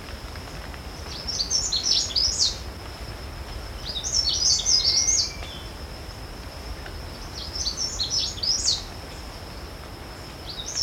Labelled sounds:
Makira Leaf Warbler (Phylloscopus makirensis)
- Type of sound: song